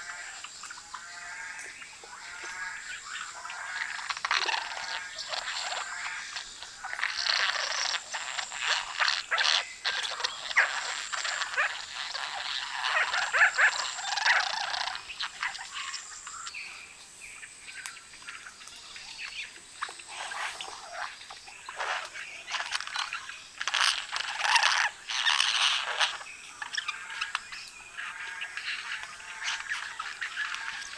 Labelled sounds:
Regent Bowerbird (Sericulus chrysocephalus)
- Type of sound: song